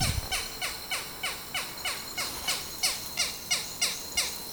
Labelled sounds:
Bicolored Hawk (Accipiter bicolor)
- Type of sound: song
- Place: Cainguás, Misiones Province, Argentina
- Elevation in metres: 200
- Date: 2016-08-13 18:00